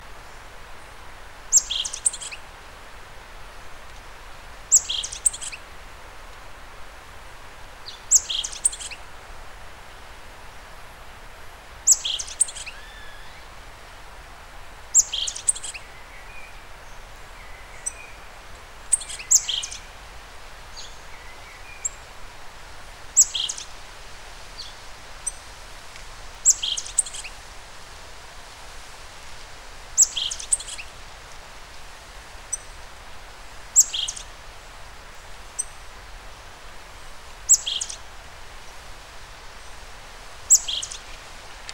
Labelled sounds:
Olive-backed Euphonia (Euphonia gouldi)
- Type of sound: song
- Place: Lacanja, Chiapas, Mexico
- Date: 2003-04-09 17:00
- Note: ID certainty 100%. (Archiv. tape 163 side A track 47 seq. B)